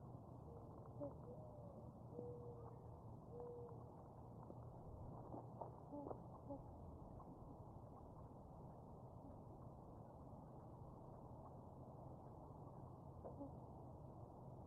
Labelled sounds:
Trumpeter Swan (Cygnus buccinator)
- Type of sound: call
- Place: Douro-Dummer (near Harcourt), Peterborough County, Ontario, Canada
- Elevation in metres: 240
- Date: 2015-06-04 08:00
- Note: Quite distant honking from 2 swans in marshy area. One swan appeared to be an adult and the other appeared to be immature with a grey head and neck. Have never seen before at this location